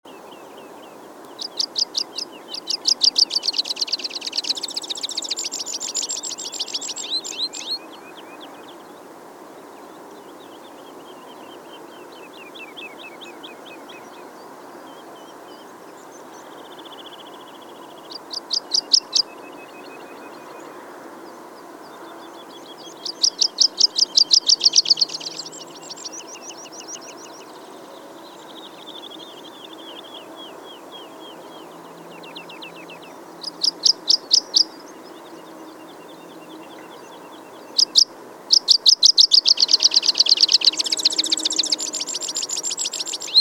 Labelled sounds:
Meadow Pipit (Anthus pratensis)
- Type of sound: song
- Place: Tafelbergheide, Huizen, Netherlands
- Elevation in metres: 25
- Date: 2009-03-07 8:00
- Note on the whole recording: Song of bird on ground